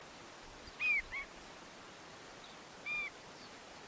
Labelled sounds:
Willet (Tringa semipalmata)
- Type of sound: flight call
- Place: Delta del Estero Real, Nicaragua
- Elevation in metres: 0
- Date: 2016-09-04 14:00